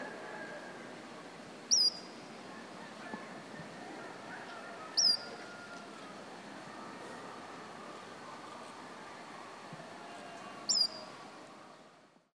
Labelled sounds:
Black Phoebe (Sayornis nigricans)
- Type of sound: song